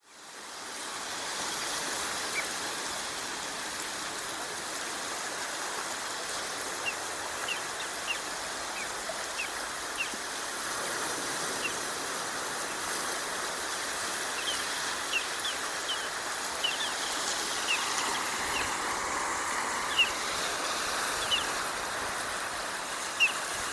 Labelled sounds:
Ruddy Turnstone (Arenaria interpres)
- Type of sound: call
- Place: Litoral de Moledo, Caminha, Viana do Castelo, Portugal
- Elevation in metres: 10
- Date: 2022-08-12 12:08